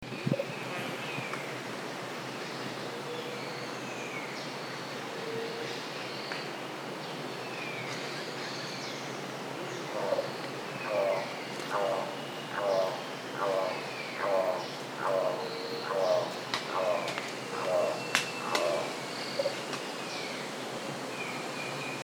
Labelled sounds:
Gould's Toucanet (Selenidera gouldii)
- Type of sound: song
- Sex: female, male
- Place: Parauapebas, Para, Brazil
- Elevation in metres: 440
- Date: 2011-08-27 11:30